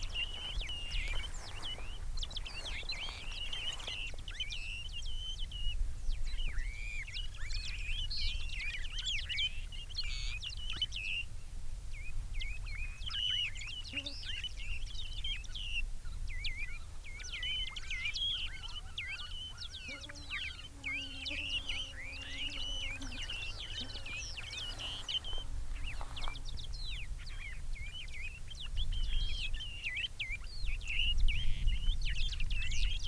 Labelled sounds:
Yellow-rumped Marshbird (Pseudoleistes guirahuro)
- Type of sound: song